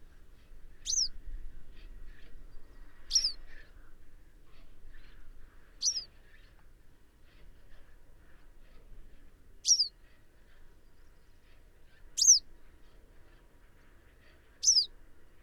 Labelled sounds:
Western Yellow Wagtail (Motacilla flava)